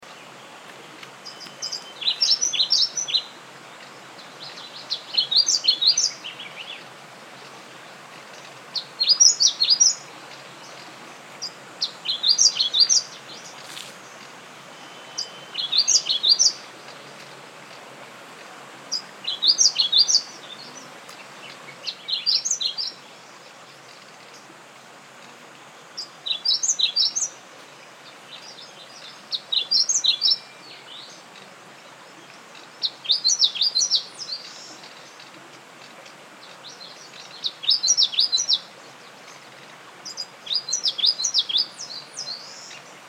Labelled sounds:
Alström's Warbler (Phylloscopus soror)
- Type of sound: song
- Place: c6km NNW of Changqing town, Shaanxi, China
- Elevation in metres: 1200
- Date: 2012-06-24 16:30
- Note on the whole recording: Scrub and small trees close to a stream in mostly arable land, but not far from forest